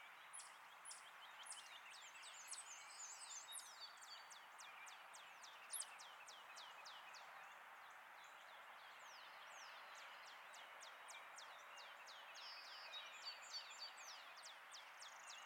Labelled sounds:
Black-and-white Warbler (Mniotilta varia)
- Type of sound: song
- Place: Pittsburgh, Allegheny County, Pennsylvania, United States
- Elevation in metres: 320
- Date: 2020-04-29 17:00
- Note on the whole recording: Extensive background noise from wind